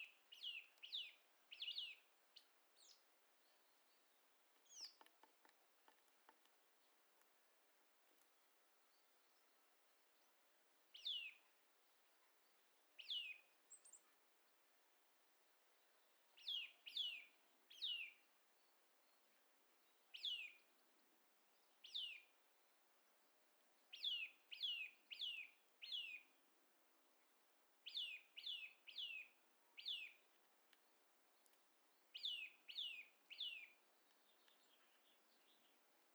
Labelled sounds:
Eurasian Nuthatch (Sitta europaea)